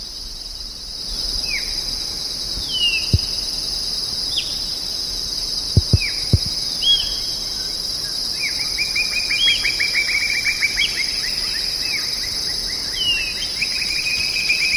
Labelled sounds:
Chopi Blackbird (Gnorimopsar chopi)
- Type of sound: song
- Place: Pilcomayo, Formosa, Argentina
- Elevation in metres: 80
- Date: 2018-04-17 09:00